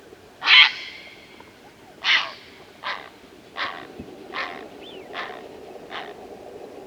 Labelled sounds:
Grey Heron (Ardea cinerea)
- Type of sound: alarm call, call, flight call, nocturnal flight call
- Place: Radonvilliers, Aube, Grand Est, France
- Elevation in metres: 140
- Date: 2022-01-01 00:00